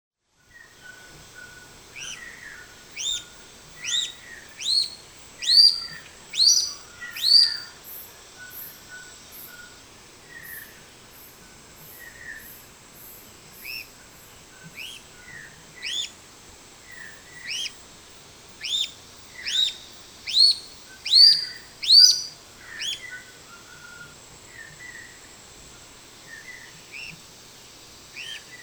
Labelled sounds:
Orange-eyed Flatbill (Tolmomyias traylori)
- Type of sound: song
- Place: Yasuní Research Station, Parque Nacional Yasuní, Orellana, Ecuador
- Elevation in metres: 280
- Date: 2011-01-09 15:10